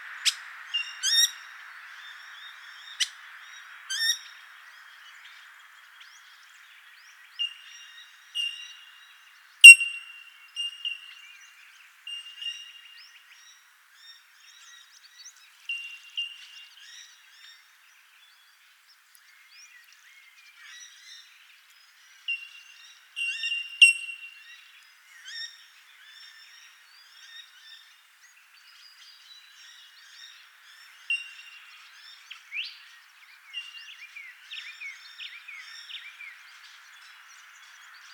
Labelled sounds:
Bell Miner (Manorina melanophrys)